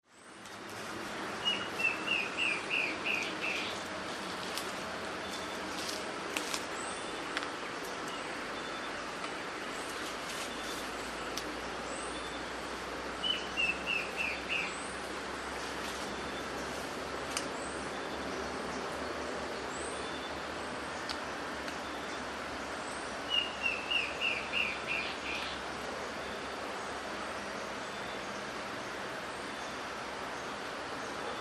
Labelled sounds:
Peruvian Warbling Antbird (Hypocnemis peruviana)
- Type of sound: song
- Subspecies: saturata
- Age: adult
- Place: Tundayme (Valle del Quimi), El Pangui, Zamora Chinchipe, Ecuador
- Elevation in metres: 1000
- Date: 2021-06-15 07:30